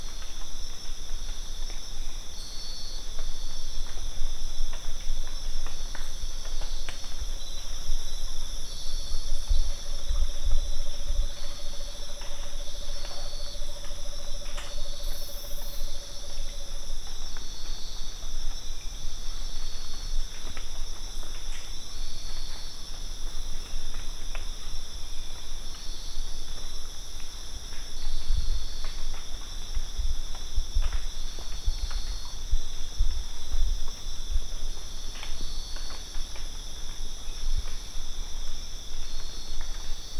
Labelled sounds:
Middle American Screech Owl (Megascops guatemalae)
- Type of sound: song
- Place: Pooks Hill Lodge (near Springfield), Cayo District, Belize
- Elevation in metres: 90
- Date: 2023-04-21 04:19